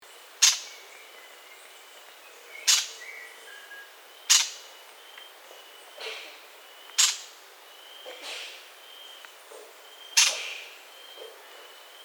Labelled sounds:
Lineated Foliage-gleaner (Syndactyla subalaris)
- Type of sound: call
- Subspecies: subalaris
- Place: El 18, Valle del Cauca, Colombia
- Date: 2008-07-17 09:20